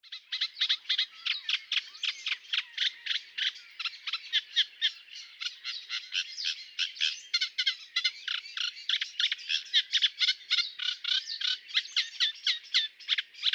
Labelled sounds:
Eurasian Reed Warbler (Acrocephalus scirpaceus)
- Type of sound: song
- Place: Ryholm, Västergötland, Sweden
- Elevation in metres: 90
- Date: 2019-06-14 02:53